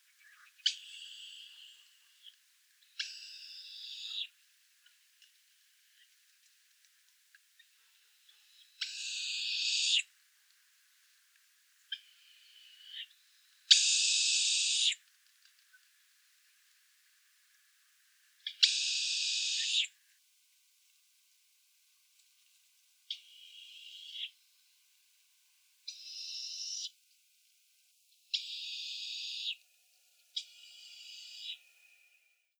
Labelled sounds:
Short-eared Owl (Asio flammeus)
- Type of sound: begging call